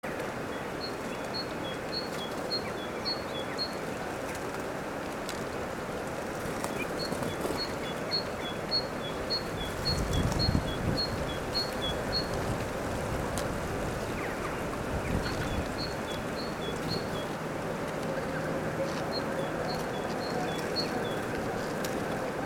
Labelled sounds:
Great Tit (Parus major)
- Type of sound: song
- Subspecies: major
- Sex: male
- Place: Cheboksary, gorod Cheboksary, Республика Чувашская - Чувашия, Russian Federation
- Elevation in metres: 190
- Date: 2015-02-22 10:30